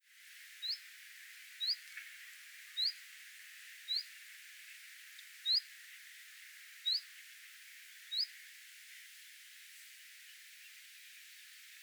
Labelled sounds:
Common Chiffchaff (Phylloscopus collybita)
- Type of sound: call
- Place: Asse, Vlaams-Brabant, Vlaanderen, Belgium
- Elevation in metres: 60
- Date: 2018-06-20 09:26
- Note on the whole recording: Habitat: very small forest fragment in the middle of farmland Behavior: bird calling from tree at the edge of the forest fragment